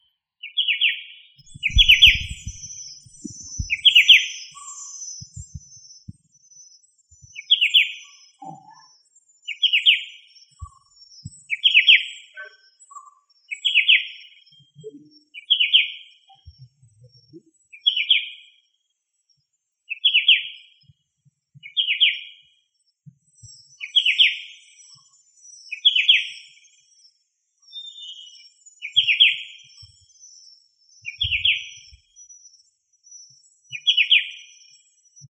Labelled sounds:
Dalat Shrike-babbler (Pteruthius annamensis)
- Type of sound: song